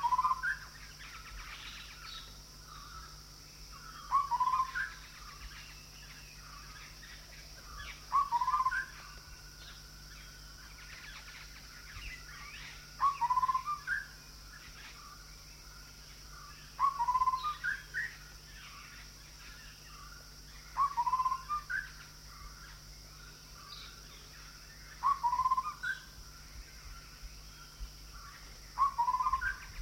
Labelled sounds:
Sri Lanka Scimitar Babbler (Pomatorhinus melanurus)
- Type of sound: song